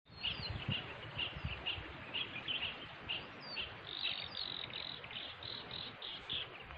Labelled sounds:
Spot-flanked Barbet (Tricholaema lacrymosa)
- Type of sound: call
- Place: Rombo near Lemong'o Kajiado County, Kenya
- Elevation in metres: 1200
- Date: 2020-08-09